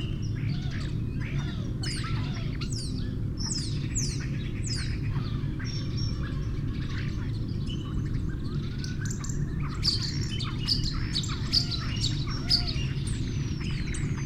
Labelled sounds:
Common Starling (Sturnus vulgaris)